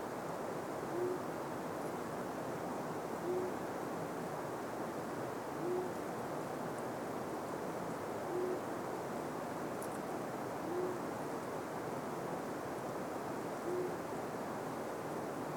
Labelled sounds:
Long-eared Owl (Asio otus)
- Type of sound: song